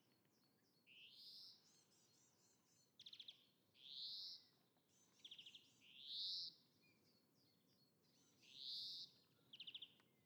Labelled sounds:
European Greenfinch (Chloris chloris)
- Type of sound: song